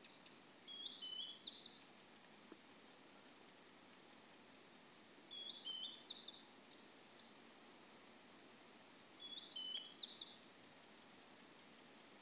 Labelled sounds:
Blyth's Reed Warbler (Acrocephalus dumetorum)
- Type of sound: song